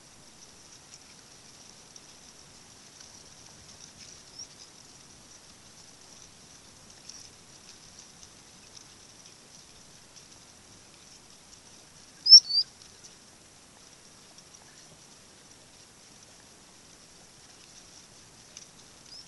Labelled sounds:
Common Sandpiper (Actitis hypoleucos)
- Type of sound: nocturnal flight call
- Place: Ballycotton, County Cork, Ireland
- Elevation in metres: 0
- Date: 2022-08-02 02:00